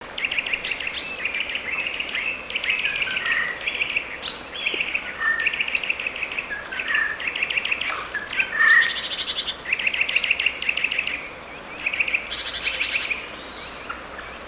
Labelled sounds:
Eurasian Jay (Garrulus glandarius)
- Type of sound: song
- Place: Tärnan, Stockholms län, Sweden
- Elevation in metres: 30
- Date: 2015-04-21 10:30
- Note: The song/call is a three syllable, relatively low pitched, whistle in the background of a louder nuthatch, a great tit and initially a chaffinch. It was recorded from a lake beach surrounded by coniferous forests and meadows